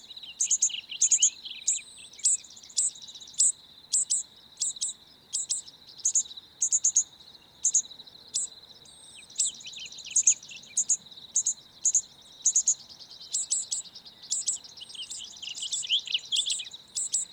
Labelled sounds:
Worthen's Sparrow (Spizella wortheni)
- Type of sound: dawn song